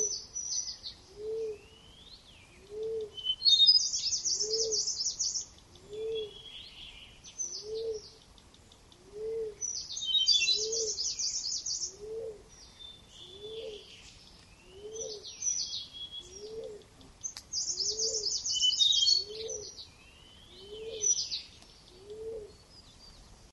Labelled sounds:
White-tailed Robin (Myiomela leucura)
- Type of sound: call